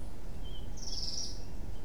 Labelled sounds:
Thorn-tailed Rayadito (Aphrastura spinicauda)
- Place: Estancilla, Valdivia, Chile
- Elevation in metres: 10
- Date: 2024-01-22 09:00